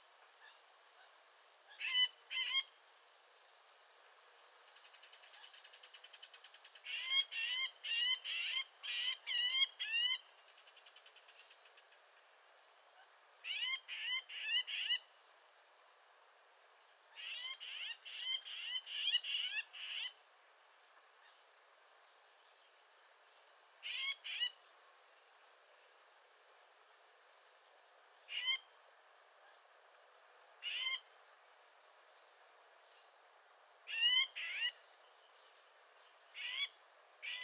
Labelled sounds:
Loggerhead Shrike (Lanius ludovicianus)
- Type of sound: call